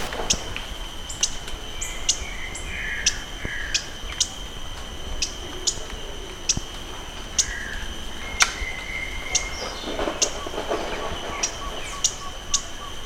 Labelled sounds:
Mourning Warbler (Geothlypis philadelphia)
- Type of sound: call
- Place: near La Minca below RNA El Dorado, Sierra de Santa Marta, Magdalena, Colombia
- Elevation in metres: 800
- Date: 2016-04-03 09:00